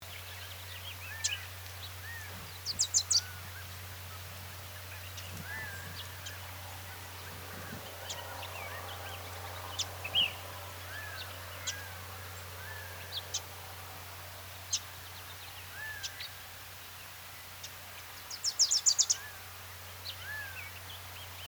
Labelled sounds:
Wilson's Warbler (Cardellina pusilla)
- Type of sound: song, subsong
- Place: Palo Verde Ecological Reserve-Phase 3A, Blythe, Riverside County, California, United States
- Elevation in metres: 90
- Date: 2020-04-06 08:30
- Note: About 10m away in mesquite bosque with a flock of migrants